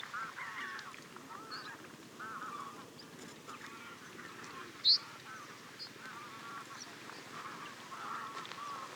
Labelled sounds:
Common Reed Bunting (Emberiza schoeniclus)
- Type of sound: call
- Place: Zereg, Khovd, Mongolia
- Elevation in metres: 1100
- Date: 2022-09-04 08:30